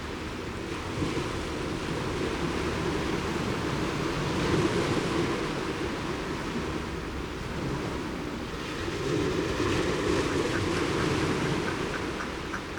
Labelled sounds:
Northern Fulmar (Fulmarus glacialis)
- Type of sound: call